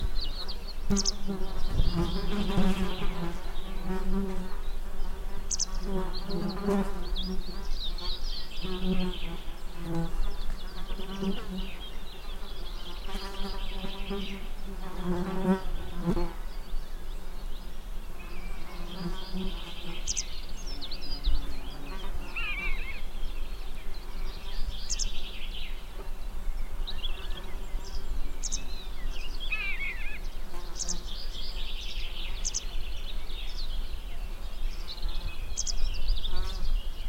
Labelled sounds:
White Wagtail (Motacilla alba)
- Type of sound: call
- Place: Gmina Komańcza (near Wisłok Wielki), sanocki, Województwo podkarpackie, Poland
- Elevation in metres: 500
- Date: 2018-05-27 08:40